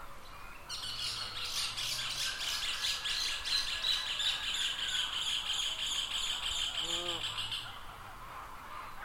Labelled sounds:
Rufous Hornero (Furnarius rufus)
- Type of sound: duet, song
- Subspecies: commersoni
- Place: Pouso Alegre, Mato Grosso, Brazil
- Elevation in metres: 120
- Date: 2017-07-21 07:00